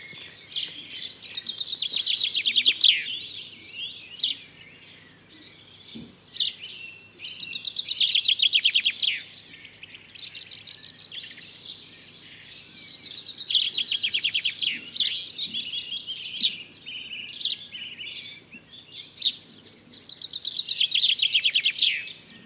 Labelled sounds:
Common Chaffinch (Fringilla coelebs)
- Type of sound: song
- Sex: male
- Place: Arrondissement d'Abbeville (near Ponthoile), Somme, Hauts-de-France, France
- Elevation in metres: 10
- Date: 2023-04-21 10:00
- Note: Normalized at -6dB